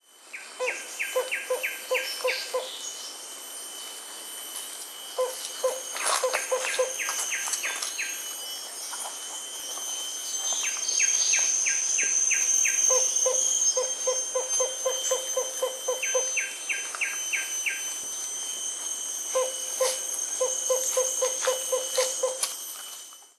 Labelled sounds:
Red-crowned Barbet (Psilopogon rafflesii)
- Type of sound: call
- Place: Central Catchment Nature Reserve, Singapore
- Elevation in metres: 60
- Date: 2021-11-28 10:00